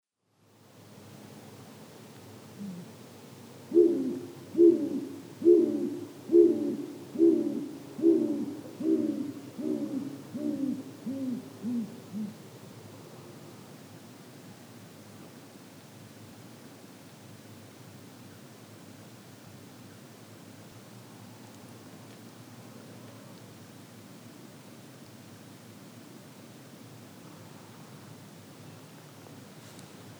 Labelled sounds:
Great Grey Owl (Strix nebulosa)
- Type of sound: song
- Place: Västerås, Sweden
- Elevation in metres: 10
- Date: 2015-04-05 21:26